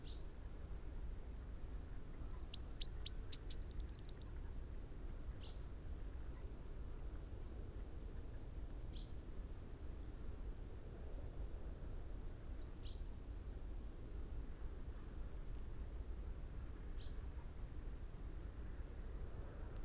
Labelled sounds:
Eurasian Blue Tit (Cyanistes caeruleus)
- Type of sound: call, song
- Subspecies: obscurus
- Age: adult
- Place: Ryedale District (near Helperthorpe), North Yorkshire, England, United Kingdom
- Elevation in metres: 80
- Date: 2021-01-27 08:08
- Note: Blue tit call ... song ... dpa 4060s in parabolic to MixPre3 ... not edited ... background noise